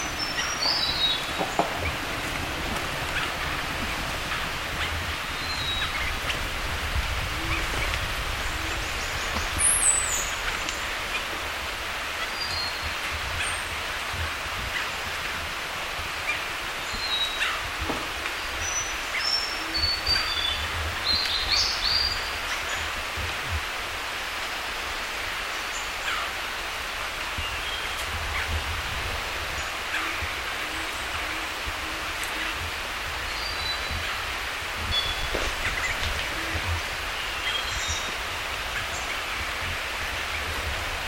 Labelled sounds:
Mountain Tailorbird (Phyllergates cucullatus)
- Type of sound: call
- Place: Lore Lindu National Park, Sulawesi, Indonesia
- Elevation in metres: 1900
- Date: 2013-09-29 11:00
- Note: very quiet contact calls from a bird foraging in thick cover next to the road